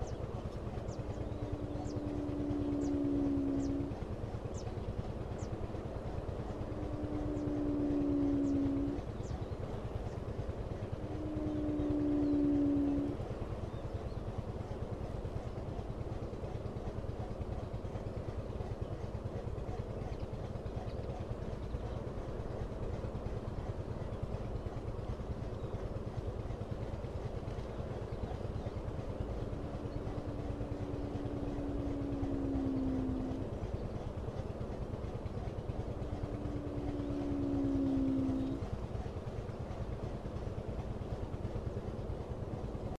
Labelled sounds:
Common Buttonquail (Turnix sylvaticus)
- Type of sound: song